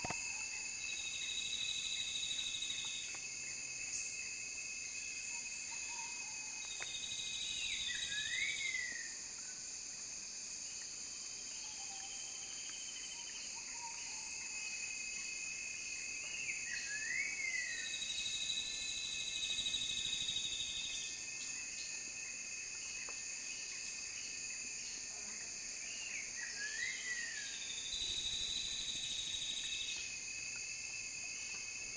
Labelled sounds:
Spot-winged Antbird (Myrmelastes leucostigma)
- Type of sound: song
- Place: Saul, St Laurent Du Maroni, French Guiana
- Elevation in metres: 210
- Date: 2012-09-14 08:54